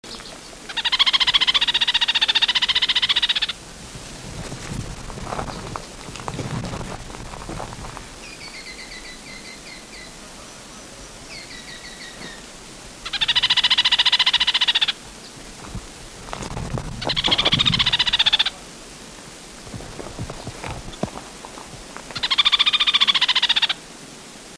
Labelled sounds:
Suiriri Flycatcher (Suiriri suiriri)
- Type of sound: alarm call
- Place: Formosa National Reserve, Formosa, Argentina
- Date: 1997-06-14